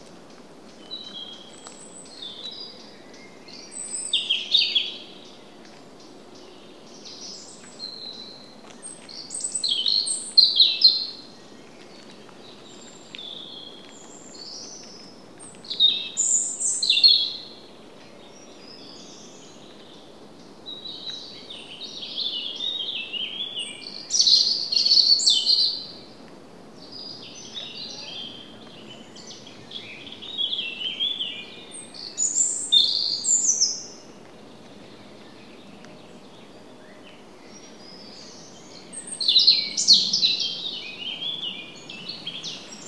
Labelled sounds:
European Robin (Erithacus rubecula)
- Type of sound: song